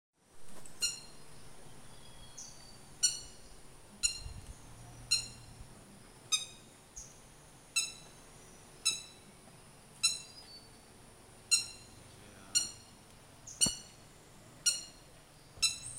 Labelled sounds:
Fire-tufted Barbet (Psilopogon pyrolophus)
- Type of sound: call
- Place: Bishop trail area. Fraser's Hill (Bukit Fraser), Pahang, Malaysia
- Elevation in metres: 1300
- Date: 2020-09-16 10:00
- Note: bird calling right beside a sleeping owl